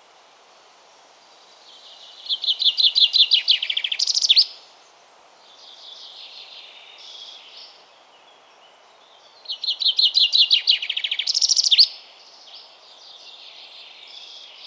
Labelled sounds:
Common Chaffinch (Fringilla coelebs)
- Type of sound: song